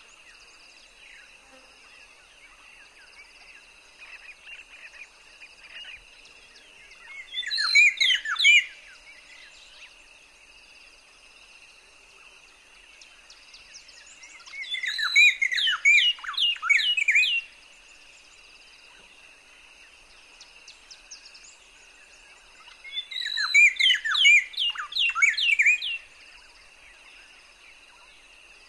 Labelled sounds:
White-browed Robin-Chat (Cossypha heuglini)